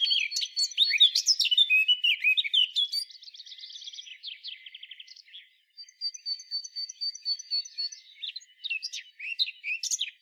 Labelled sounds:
Eurasian Blackcap (Sylvia atricapilla)
- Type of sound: song